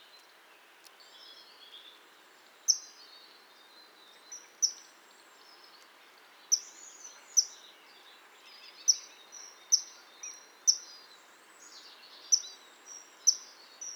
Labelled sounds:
Common Kingfisher (Alcedo atthis)
- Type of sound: song